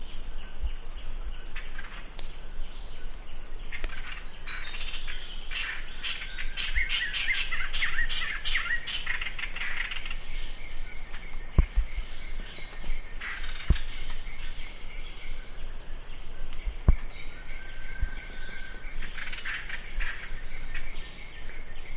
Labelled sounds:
Cabanis's Greenbul (Phyllastrephus cabanisi)
- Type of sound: call, song
- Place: Bwindi-Impenetrable National Park, Buhoma, Uganda
- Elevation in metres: 1550
- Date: 2012-05-03
- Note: Natural vocalization. Bird seen